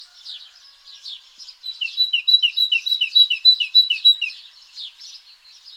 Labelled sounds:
Great Tit (Parus major)
- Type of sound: song
- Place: Couffé, Loire-Atlantique, Pays de la Loire, France
- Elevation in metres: 40
- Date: 2018-04-29 07:07
- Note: Tascam DR05 and Wildtronics parabole. One song